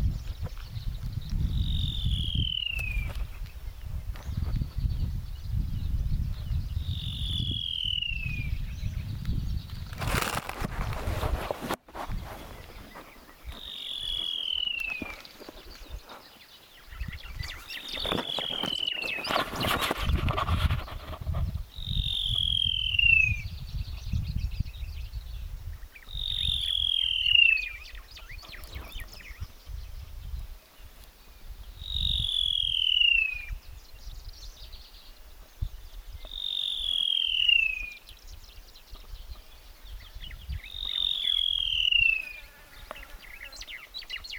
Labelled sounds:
African Rock Pipit (Anthus crenatus)
- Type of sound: song